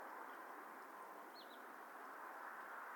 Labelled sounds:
Wood Sandpiper (Tringa glareola)
- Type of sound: nocturnal flight call
- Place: Arrondissement de Saint-Jean-d'Angély (near Saint-Savinien), Charente-Maritime, Nouvelle-Aquitaine, France
- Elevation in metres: 20
- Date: 2022-08-27 01:00